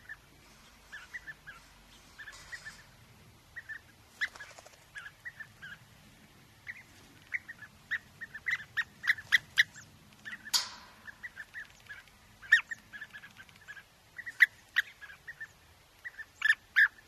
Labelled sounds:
European Bee-eater (Merops apiaster)